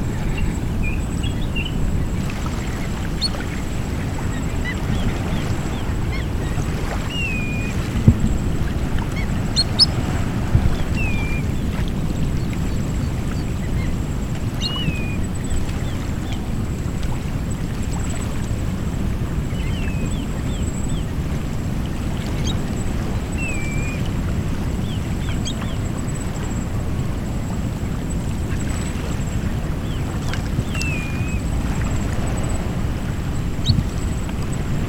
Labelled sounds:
Eastern Osprey (Pandion cristatus)
- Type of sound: call